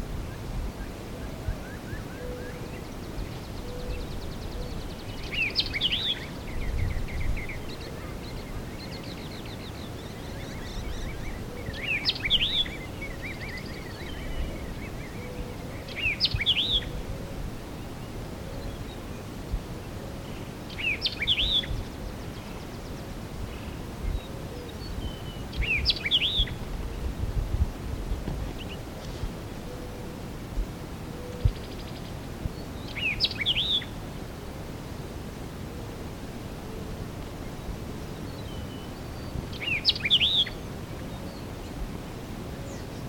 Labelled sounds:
White-eyed Vireo (Vireo griseus)
- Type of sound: song